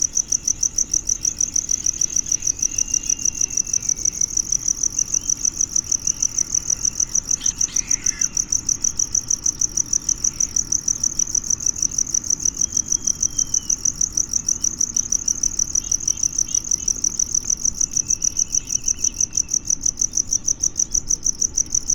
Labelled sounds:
Indian House Cricket (Gryllodes sigillatus)